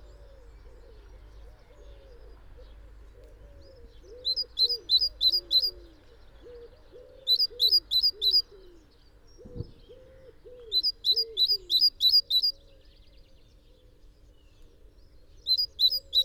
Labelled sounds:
Great Tit (Parus major)
- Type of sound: call